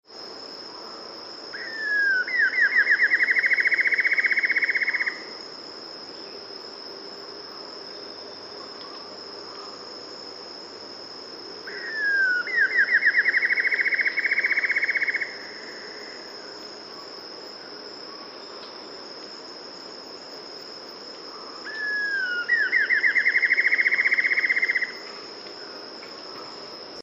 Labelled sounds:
Common Paradise Kingfisher (Tanysiptera galatea)
- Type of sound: song
- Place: Batanta Island, Papua Barat, Indonesia
- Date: 2009-07-24